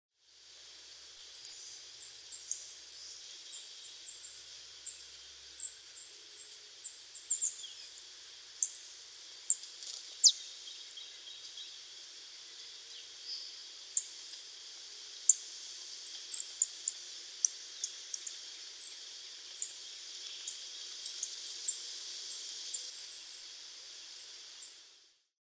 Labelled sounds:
Olive Sparrow (Arremonops rufivirgatus)
- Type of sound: call
- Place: Sabal Palm Sanctuary, Cameron, Texas, United States
- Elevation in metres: 10
- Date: 2011-06-24 15:15